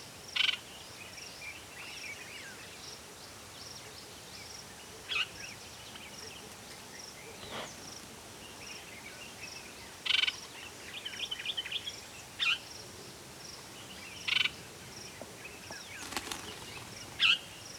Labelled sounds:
Swahili Sparrow (Passer suahelicus)
- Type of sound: call
- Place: Mara Ngenche Camp, Mara, Narok County, Kenya
- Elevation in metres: 1500
- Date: 2023-10-05 06:53
- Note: Three birds calling in low bush in riverine forest. Recording amplified and high pass filter applied using Audacity